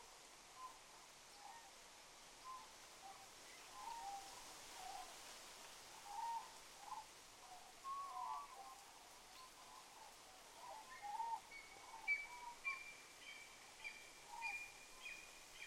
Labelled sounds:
Greater Spotted Eagle (Clanga clanga)
- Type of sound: call